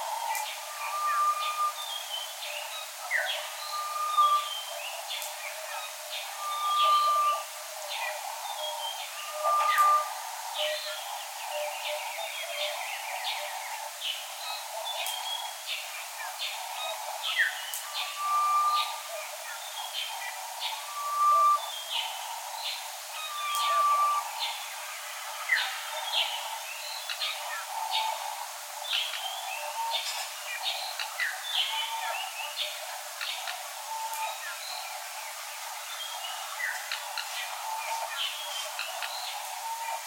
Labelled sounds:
Grey-headed Bushshrike (Malaconotus blanchoti)
- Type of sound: call